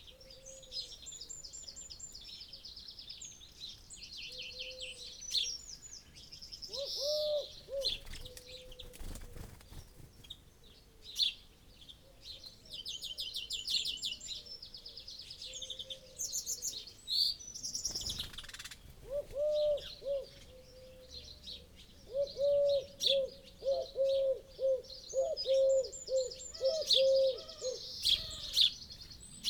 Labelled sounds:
House Sparrow (Passer domesticus)
- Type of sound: call